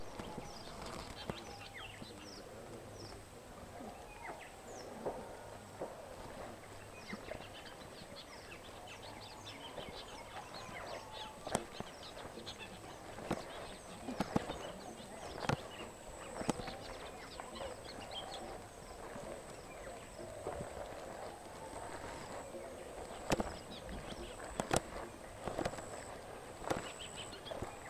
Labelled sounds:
Fiji Woodswallow (Artamus mentalis)
- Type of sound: song
- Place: Savusavu, Savusavu, Northern Division, Fiji
- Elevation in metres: 20
- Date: 2012-06-19 11:00
- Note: Nice to get this rather quiet bird vocalising